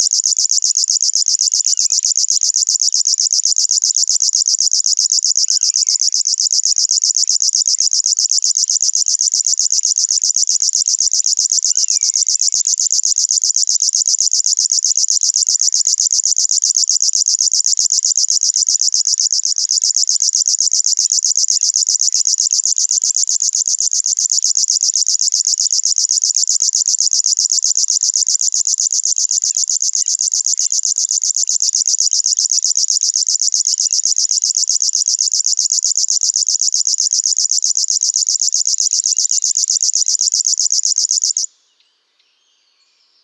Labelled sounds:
River Warbler (Locustella fluviatilis)
- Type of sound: song